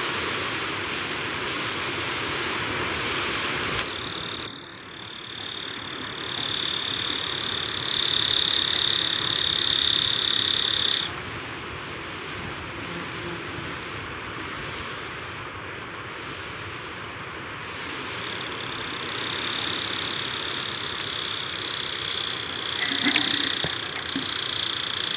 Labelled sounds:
Loja Tapaculo (Scytalopus androstictus)
- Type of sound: song